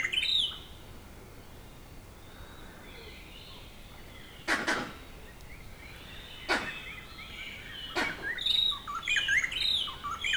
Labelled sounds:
White-browed Robin-Chat (Cossypha heuglini)